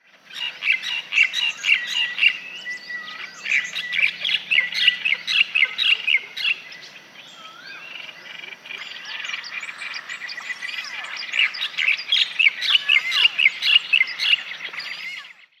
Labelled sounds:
Common Myna (Acridotheres tristis)
- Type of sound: song
- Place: Tambon Huai Mae Priang, Amphoe Kaeng Krachan, Chang Wat Phetchaburi, Thailand
- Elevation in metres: 220
- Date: 2016-04-13 08:30